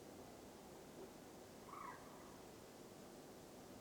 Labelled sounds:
Common Moorhen (Gallinula chloropus)
- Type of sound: call, flight call, nocturnal flight call
- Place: Wijk bij Duurstede, Utrecht, Netherlands
- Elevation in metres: 4
- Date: 2020-04-15 23:23
- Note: Nocturnal migration. Recorded from backyard. Olympus LS12 with 2 Primo EM172 mics. ID: see e.g. XC541429